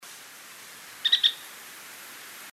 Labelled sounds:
Trilling Tapaculo (Scytalopus parvirostris)
- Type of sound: alarm call
- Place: Locotal, La Siberia, Santa Cruz, Bolivia
- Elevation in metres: 2500
- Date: 2021-02-21 13:30
- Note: DCB 825-7